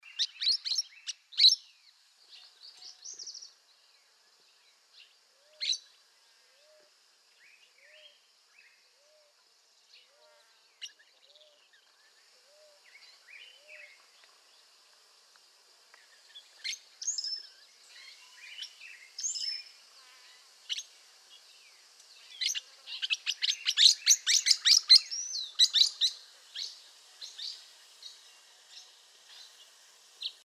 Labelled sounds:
Mexican Parrotlet (Forpus cyanopygius)
- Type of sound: call
- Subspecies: cyanopygius
- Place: Arroyo Uvalama, Álamos, Sonora, Mexico
- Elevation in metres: 400
- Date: 2018-05-10 07:49
- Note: single bird that flew in and then departed with wing whir